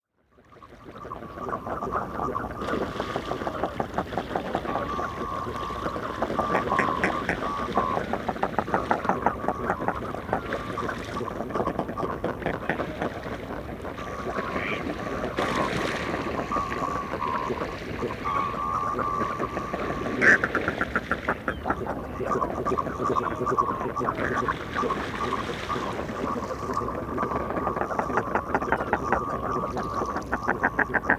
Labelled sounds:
Common Merganser (Mergus merganser)
- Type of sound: call
- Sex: female, male
- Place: Great Britain (near Beningbrough), North Yorkshire, England, United Kingdom
- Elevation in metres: 10
- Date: 2021-12-06 07:00
- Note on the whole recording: courtship calls from part of a winter roost of >100 birds shortly before leaving roost at dawn; unmodified recording, birds approx 2 metres from open mics